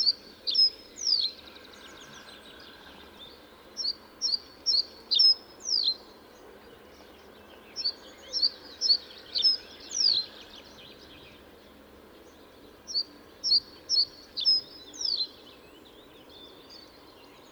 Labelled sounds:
Common Reed Bunting (Emberiza schoeniclus)
- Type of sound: song